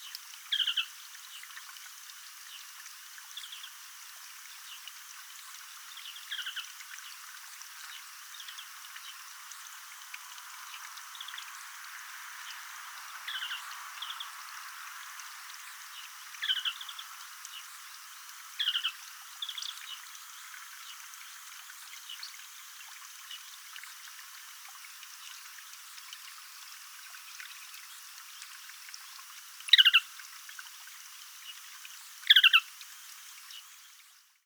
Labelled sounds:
Magellanic Tapaculo (Scytalopus magellanicus)
- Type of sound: song